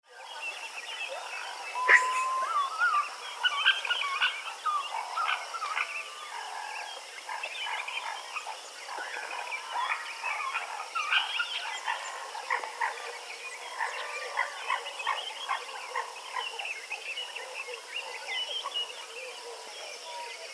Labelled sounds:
African Green Pigeon (Treron calvus)
- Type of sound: call, song
- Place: Lake Mburo National Park, Kiruhura, Western Region, Uganda
- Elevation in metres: 1300
- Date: 2015-02-22 17:59
- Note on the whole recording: Flock of 8 individuals in a large tree. Habitat: accacia savanna